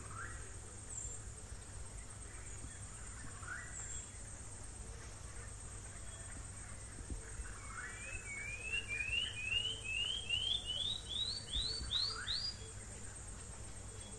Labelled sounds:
Western Bluebill (Spermophaga haematina)
- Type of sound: song